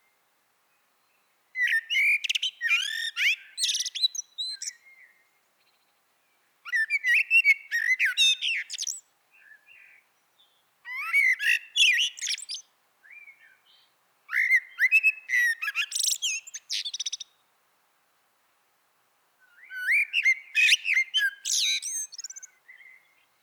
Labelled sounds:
Common Blackbird (Turdus merula)
- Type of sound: song